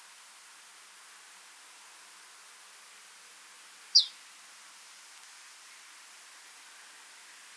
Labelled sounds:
Ortolan Bunting (Emberiza hortulana)
- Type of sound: nocturnal flight call
- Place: Ida Gerhard, Netherlands
- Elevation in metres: 10
- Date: 2023-09-19 00:11